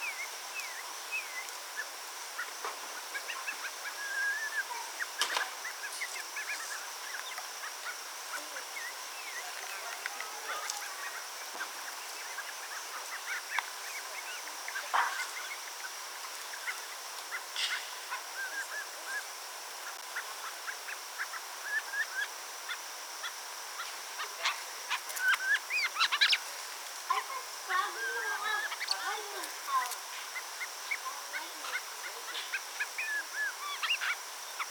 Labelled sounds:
Canada Jay (Perisoreus canadensis)